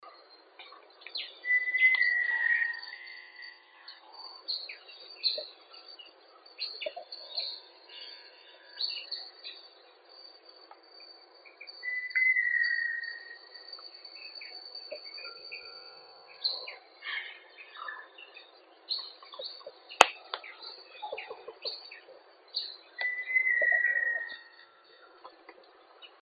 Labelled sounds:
Little Tinamou (Crypturellus soui)
- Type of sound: song
- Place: Vereda Santa Rita, Piamonte, Cauca, Colombia
- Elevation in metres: 300
- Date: 2020-08-11 10:30